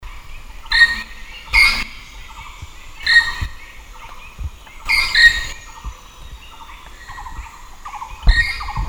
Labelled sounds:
Collared Treepie (Dendrocitta frontalis)
- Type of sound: call
- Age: adult
- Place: Dechheling, Samdrup Jongkhar, Bhutan
- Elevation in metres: 340
- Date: 2019-11-01 07:00
- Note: Very shy bird seen in the early hours along with Buff-breasted Babbler